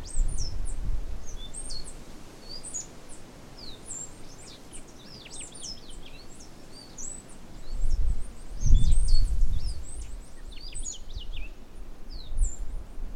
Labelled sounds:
Grey-browed Brushfinch (Arremon assimilis)